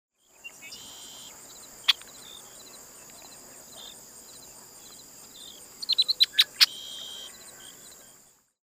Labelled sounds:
Red-winged Blackbird (Agelaius phoeniceus)
- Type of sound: call
- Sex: female
- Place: River Lakes Conservation Area near Viera, Brevard Co, Florida, United States
- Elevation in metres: 0
- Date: 2018-05-09 07:49